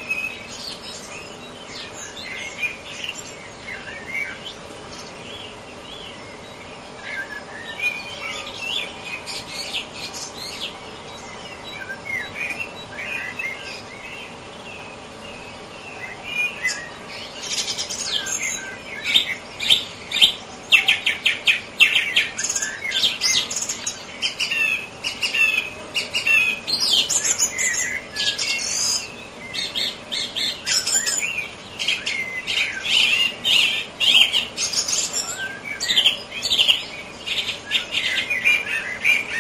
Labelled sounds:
Song Thrush (Turdus philomelos)
- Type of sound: song